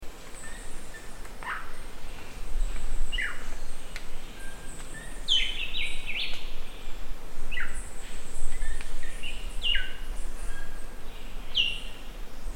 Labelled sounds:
Pearly-eyed Thrasher (Margarops fuscatus)
- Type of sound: song
- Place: Rio Abajo State Forest, Puerto Rico
- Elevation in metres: 340
- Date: 2014-03-04 09:45
- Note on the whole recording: Same individual and recording session as XC173416. Primary song. Signal amplified a few dB. Habitat is humid montane forest 25-30m high